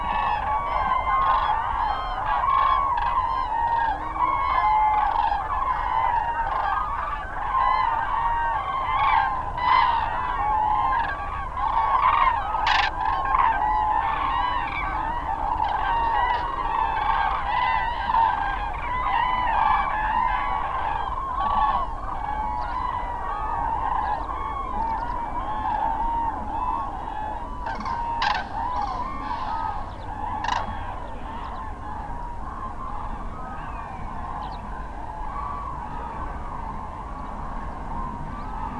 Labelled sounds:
Common Crane (Grus grus)
- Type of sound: call
- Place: Puydarrieux, Hautes-Pyrénées, Languedoc-Roussillon Midi-Pyrénées, France
- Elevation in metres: 280
- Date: 2016-11-28 08:00
- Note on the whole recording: Recorded with Tascam DR05 and amplified parabole Wildtronics, mono model - Normalized with Audacity - 65 - Puydarrieux, lac de Puydarrieux. Le 28 novembre 2016. And MOTALB, ALAARV, CORCOR, PICVIR, PARCAE